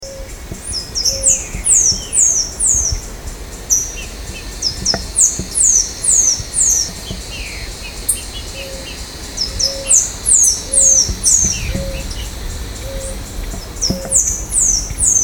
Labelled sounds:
Saffron-billed Sparrow (Arremon flavirostris)
- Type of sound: call, song
- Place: Parque Estadual Mata São Francisco, Cornélio Procópio - PR, Brazil
- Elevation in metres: 600
- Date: 2011-03-26 11:02